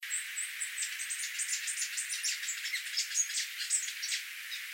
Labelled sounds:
Black-headed Hemispingus (Pseudospingus verticalis)
- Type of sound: call
- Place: Zamora-Chinchipe: Tapichalaca reserve, Ecuador
- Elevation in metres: 2500
- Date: 2015-07-18 09:30